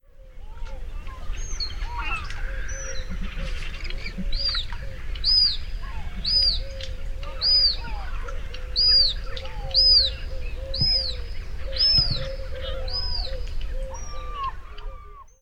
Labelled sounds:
Western Marsh Harrier (Circus aeruginosus)
- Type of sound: call
- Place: Estany d'Ivars-Vilasana, El Pla d'Urgell, Catalunya, Spain
- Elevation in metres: 240
- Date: 2020-01-04 10:30